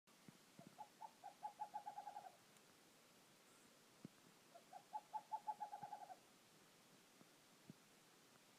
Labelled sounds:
Western Screech Owl (Megascops kennicottii)
- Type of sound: call
- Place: Pinery Canyon, Cochise County, Arizona, United States
- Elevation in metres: 1700
- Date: 2015-12-02 05:30